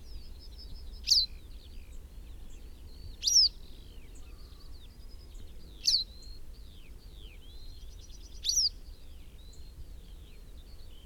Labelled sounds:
Western Yellow Wagtail (Motacilla flava)